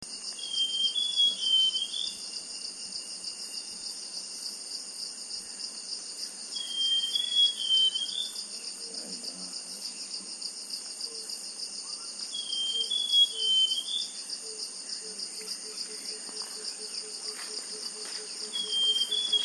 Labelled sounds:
Grey-throated Tit-Flycatcher (Myioparus griseigularis)
- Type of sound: song
- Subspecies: parelii
- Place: Aboabo, Ghana
- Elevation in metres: 100
- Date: 2010-04-10